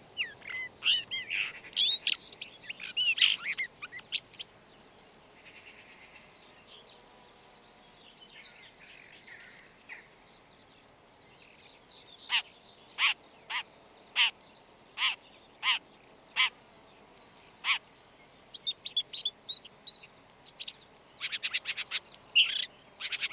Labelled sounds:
Red-backed Shrike (Lanius collurio)